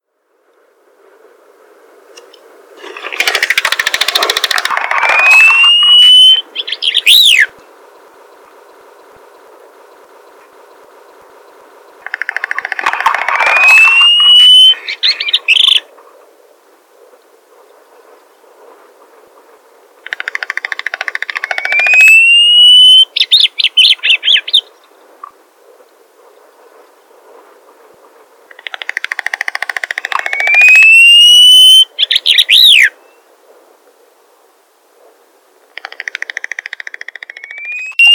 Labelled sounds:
Eastern Clapper Lark (Mirafra fasciolata)
- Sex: male
- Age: adult
- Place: Walter Sisulu Local Municipality, Drakensberg District, Eastern Cape, South Africa
- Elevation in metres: 1300
- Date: 2019-11-22 04:00
- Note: Calling while still dark on the plains of the Karoo